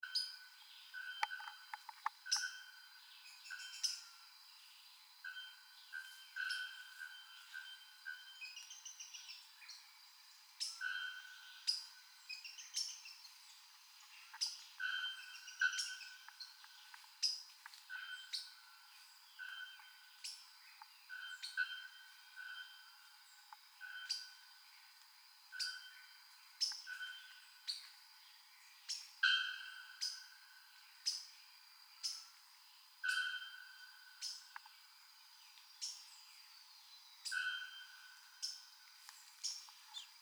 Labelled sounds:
Rufous-breasted Leaftosser (Sclerurus scansor)
- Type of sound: song
- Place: São Luiz do Paraitinga, São Paulo, Brazil
- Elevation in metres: 1000
- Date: 2011-11-12 19:30